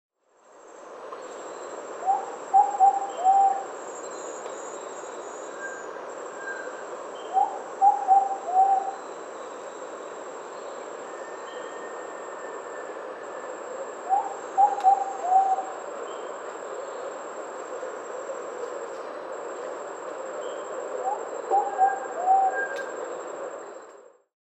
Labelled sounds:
Short-billed Pigeon (Patagioenas nigrirostris)
- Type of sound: song
- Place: Ibe Igar trail, Nusagandi, Panama
- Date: 2015-02-22 10:00